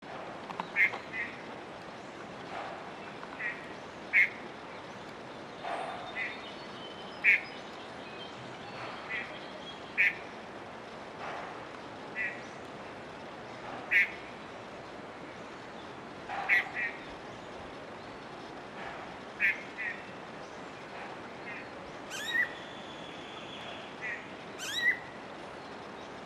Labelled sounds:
White-throated Thrush (Turdus assimilis)
- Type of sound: alarm call, song
- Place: Parque El Boqueron, El Salvador
- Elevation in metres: 1800
- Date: 2014-06-08 09:30